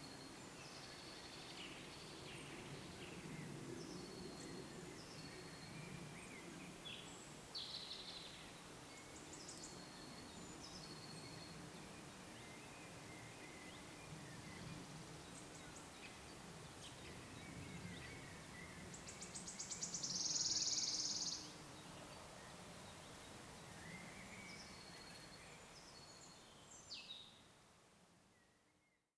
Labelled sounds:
Wood Warbler (Phylloscopus sibilatrix)
- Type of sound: song